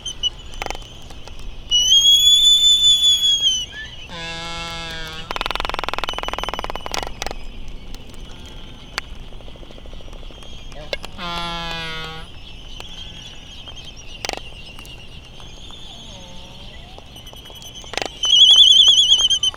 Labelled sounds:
Laysan Albatross (Phoebastria immutabilis)